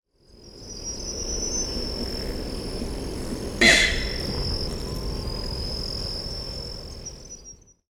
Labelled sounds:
Tasmanian Nativehen (Tribonyx mortierii)
- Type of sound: call
- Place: Ansons Bay, Break O'Day Council, Tasmania, Australia
- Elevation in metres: 10
- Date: 2020-11-21 20:30